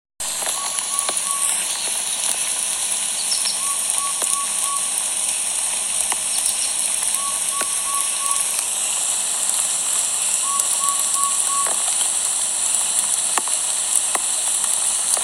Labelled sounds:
White-spotted Flufftail (Sarothrura pulchra)
- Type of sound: call
- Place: Parc National de la Forêt du Banco, Abidjan, Ivory Coast
- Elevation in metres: 30
- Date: 2020-06-21 10:00
- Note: sous la pluie